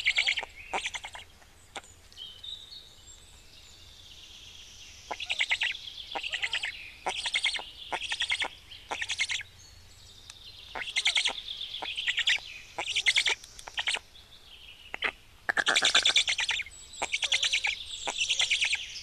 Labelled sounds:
Black Stork (Ciconia nigra)